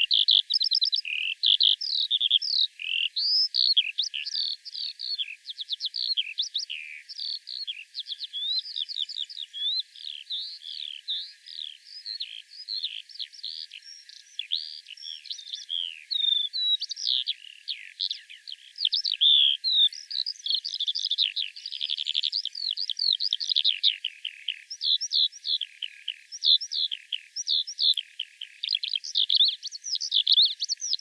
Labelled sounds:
Eurasian Skylark (Alauda arvensis)
- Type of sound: song